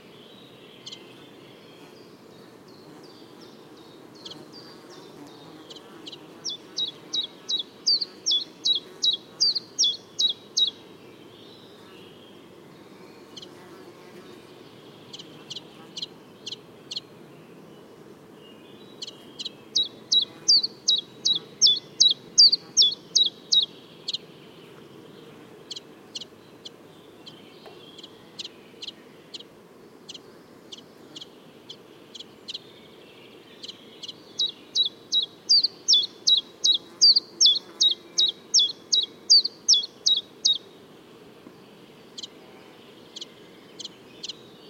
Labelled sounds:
Common Chiffchaff (Phylloscopus collybita)
- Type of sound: song